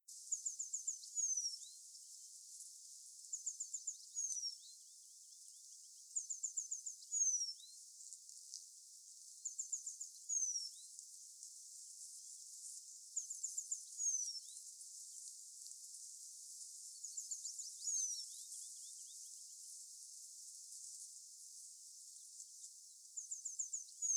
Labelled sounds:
Eurasian Penduline Tit (Remiz pendulinus)
- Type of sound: call, song
- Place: Aerdt, Rijnwaarden, Gelderland, Netherlands
- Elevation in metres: 10
- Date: 2016-04-19 14:36
- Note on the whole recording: Filtered because of heavy trucks along the road and a firm wind (4-5 beaufort)